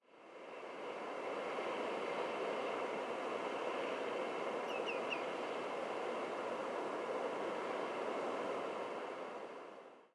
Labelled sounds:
Common Redshank (Tringa totanus)
- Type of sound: nocturnal flight call
- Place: Landsort, Nynäshamn Municipality, Stockholms län, Sweden
- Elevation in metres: 10
- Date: 2022-05-09 00:30